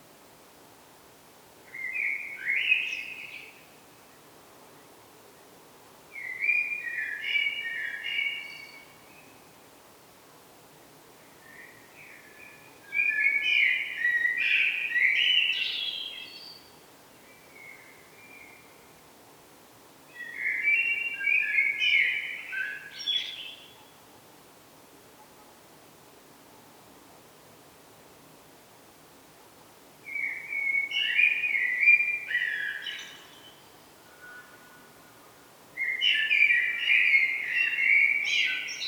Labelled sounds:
Common Blackbird (Turdus merula)
- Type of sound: song